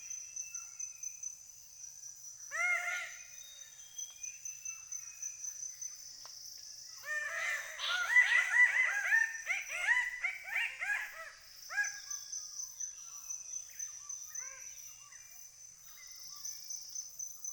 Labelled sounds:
Red Bird-of-paradise (Paradisaea rubra)
- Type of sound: song